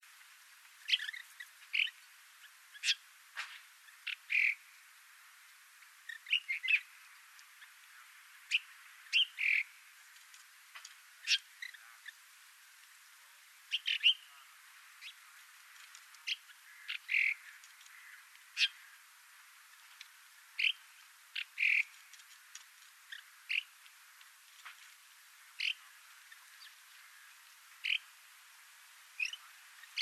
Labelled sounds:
Desert Finch (Rhodospiza obsoleta)
- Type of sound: song
- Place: North Khorasan Province, Iran
- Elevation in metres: 1400
- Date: 2019-04-25 13:00